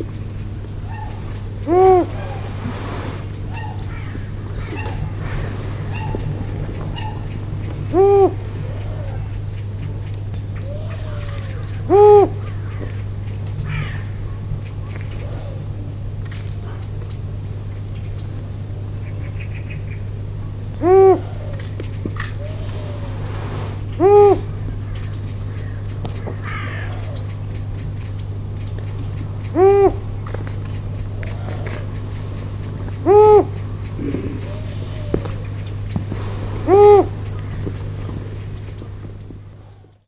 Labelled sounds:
Long-eared Owl (Asio otus)
- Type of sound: song